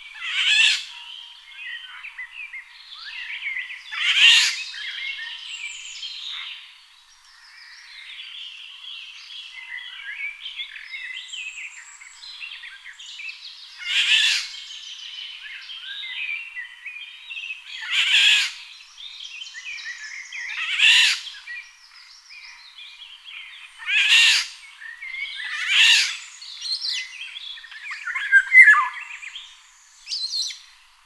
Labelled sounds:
Eurasian Golden Oriole (Oriolus oriolus)
- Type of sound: song